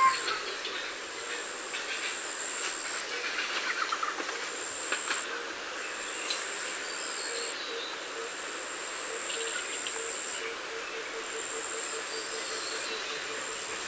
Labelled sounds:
White-spotted Flufftail (Sarothrura pulchra)
- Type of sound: song